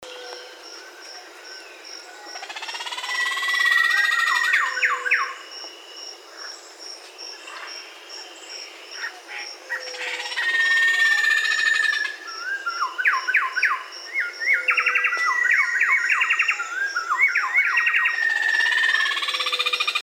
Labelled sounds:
Peruvian Recurvebill (Syndactyla ucayalae)
- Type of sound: song
- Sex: male
- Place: Parauapebas, Para, Brazil
- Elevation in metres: 240
- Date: 2012-02-04 08:00